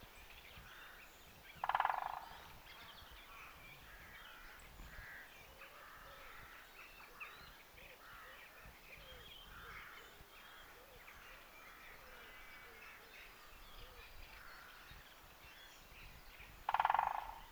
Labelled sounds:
Great Spotted Woodpecker (Dendrocopos major)
- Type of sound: drumming
- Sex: male
- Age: adult
- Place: Great Britain (near Woodeaton), Oxfordshire, England, United Kingdom
- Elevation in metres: 70
- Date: 2021-02-27 11:28
- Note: Comments: Same individual as XC625181. Recording modifications: No edits. Recorded using Olympus LS-P1. Habitat (inc. vegetation and level): Isolated dead tree in a hedgerow, bird atop the tree. Behaviour: Bird drumming from different positions on the same branch. Sex (with ID cues): Male - clear red patch on the head. Weather and other conditions: Sunny morning with nearly no wind. Comments on other birds: None